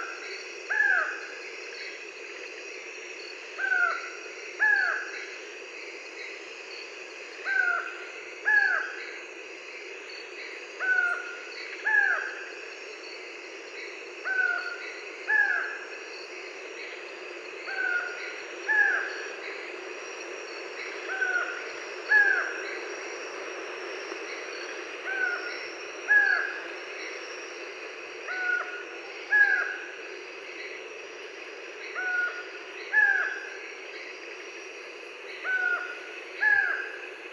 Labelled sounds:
Lined Forest Falcon (Micrastur gilvicollis)
- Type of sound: song